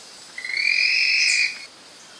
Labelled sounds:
Helmeted Pygmy Tyrant (Lophotriccus galeatus)
- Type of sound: song
- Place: Sinop, Cascalheiras - Mato Grosso, Brazil
- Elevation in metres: 340
- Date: 2022-09-18 11:22